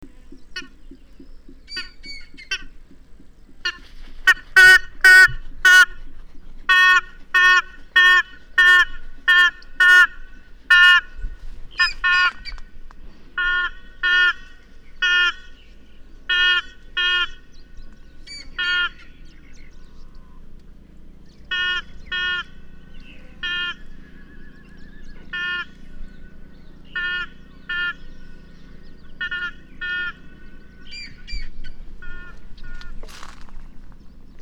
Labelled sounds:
Sharp-tailed Ibis (Cercibis oxycerca)
- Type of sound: flight call
- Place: Munoz, Apure, Venezuela
- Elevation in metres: 80
- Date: 2009-02-24 08:30